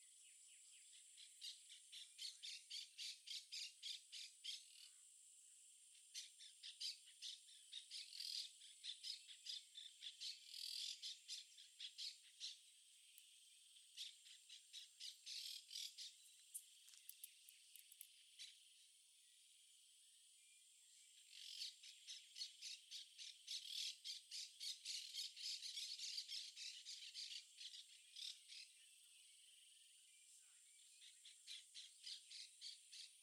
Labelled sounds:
Monk Parakeet (Myiopsitta monachus)
- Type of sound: call
- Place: Ladário, Mato Grosso do Sul, Brazil
- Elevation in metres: 90
- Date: 2016-11-07 10:00